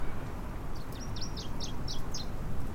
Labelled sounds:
Canary Islands Chiffchaff (Phylloscopus canariensis)
- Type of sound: song
- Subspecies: canariensis
- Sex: male
- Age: adult
- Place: Coast of Bajamar (La Laguna), Tenerife, Canary Islands, Spain
- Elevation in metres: 60
- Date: 2020-08-04 17:00
- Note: There is some background sound of the sea